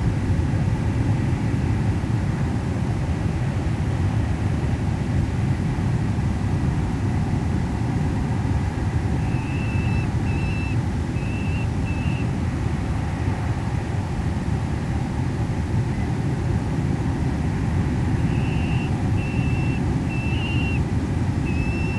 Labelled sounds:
Peregrine Falcon (Falco peregrinus)
- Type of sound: flight call